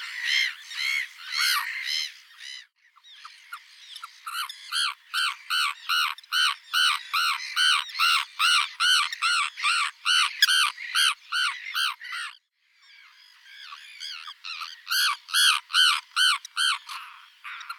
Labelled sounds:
Common Tern (Sterna hirundo)